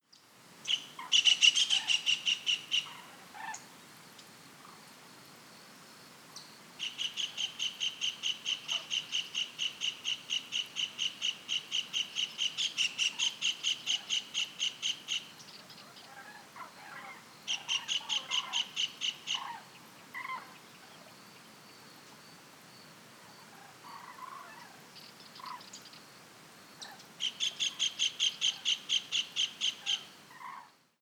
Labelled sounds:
White-throated Kingfisher (Halcyon smyrnensis)
- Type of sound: call
- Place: Yumurtalık Lagünleri Milli Parkı (Halep çamı ormanı), Adana, Turkey
- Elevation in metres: 0
- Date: 2020-12-14 10:30
- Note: High-pass filtered (1250Hz, 6dB). d100 + clippy em272 stereo